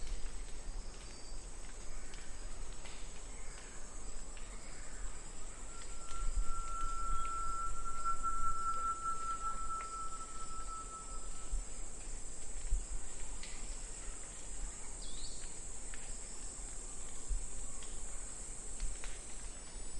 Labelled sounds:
Brazilian Tinamou (Crypturellus strigulosus)
- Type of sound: song